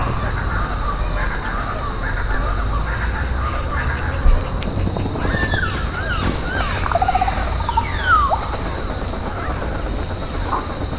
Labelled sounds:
Black-streaked Puffbird (Malacoptila fulvogularis)
- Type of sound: song
- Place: Coroico, La Paz, BO, Bolivia
- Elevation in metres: 1800
- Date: 2005-11-23 07:58
- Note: track T460. Habitat: Garden. Weather: ?. Perch height: 20m. Distance to observer: 10m. Id-ed by: Sight. Sex of main vocalizer: ?. Number vocalizing: 1